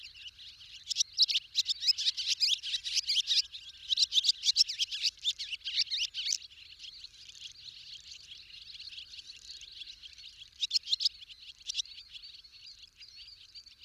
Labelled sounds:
Barn Swallow (Hirundo rustica)
- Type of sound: song
- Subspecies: erythrogaster
- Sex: male
- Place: Iztapalapa (near Ciudad de México), Ciudad de México, Mexico
- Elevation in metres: 2200
- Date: 2021-03-23 08:00